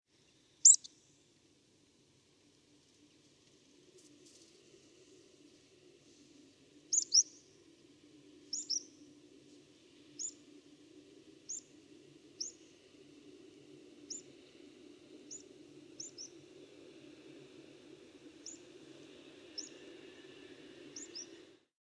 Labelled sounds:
European Rock Pipit (Anthus petrosus)